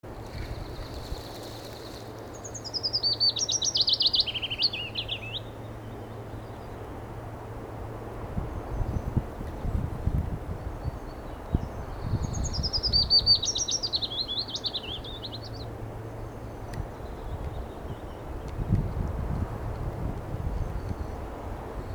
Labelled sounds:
Willow Warbler (Phylloscopus trochilus)
- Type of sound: song
- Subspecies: yakutensis
- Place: Noyabrsk, Gorod Noyabr'sk, Yamalo-Nenetskiy, Russian Federation
- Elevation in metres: 90
- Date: 2018-06-08 07:00